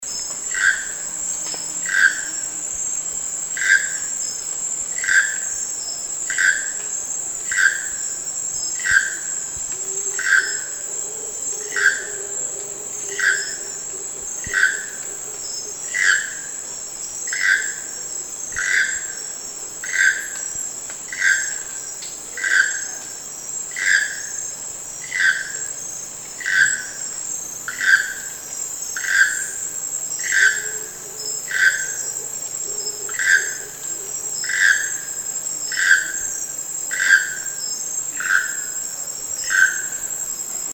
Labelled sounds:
Choco Toucan (Ramphastos brevis)
- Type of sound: song
- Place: Rio Canande Reserve, Esmeraldas, along Votrosa Road, Ecuador
- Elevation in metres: 550
- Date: 2009-07-03 17:30